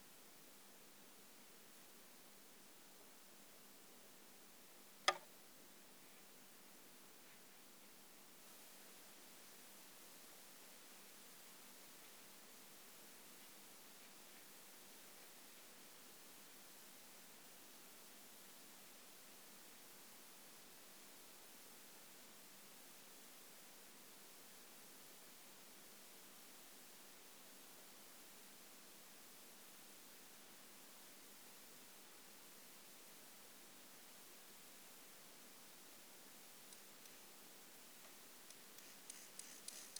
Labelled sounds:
Chorthippus mollis
- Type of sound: calling song